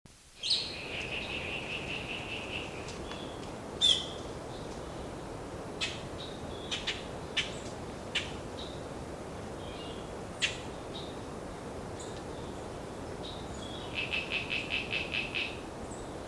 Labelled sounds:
Colombian Mountain Grackle (Macroagelaius subalaris)